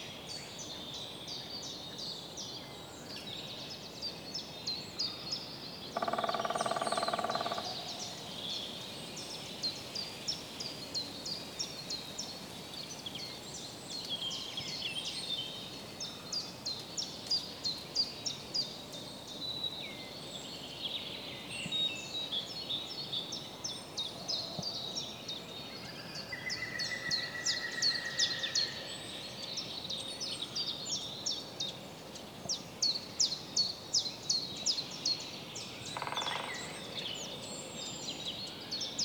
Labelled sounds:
Grey-headed Woodpecker (Picus canus)